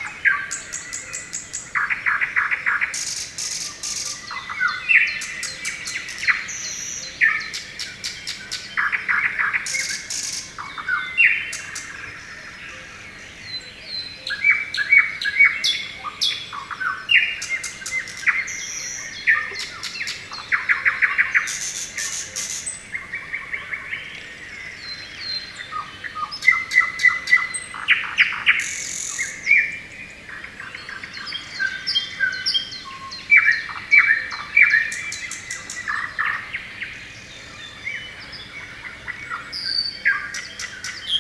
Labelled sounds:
Thrush Nightingale (Luscinia luscinia)
- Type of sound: song